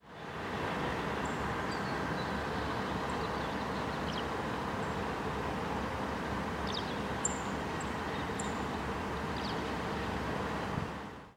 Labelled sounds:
Eurasian Skylark (Alauda arvensis)
- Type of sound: nocturnal flight call
- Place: Montpellier, Hérault, Languedoc-Roussillon, France
- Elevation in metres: 50
- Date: 2020-10-25 05:00